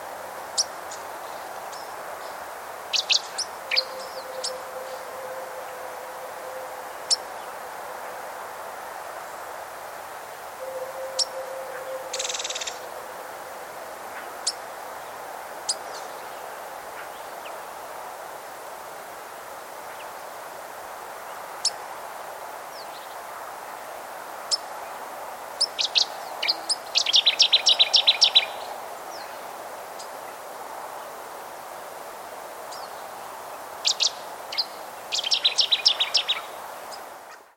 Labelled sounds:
Cetti's Warbler (Cettia cetti)